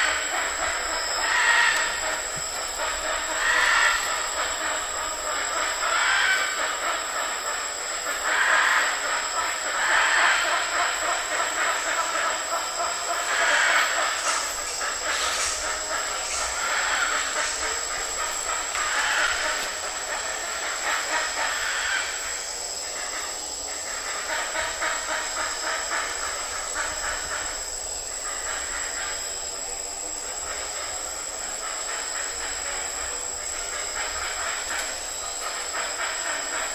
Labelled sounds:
Blyth's Hornbill (Rhyticeros plicatus)
- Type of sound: call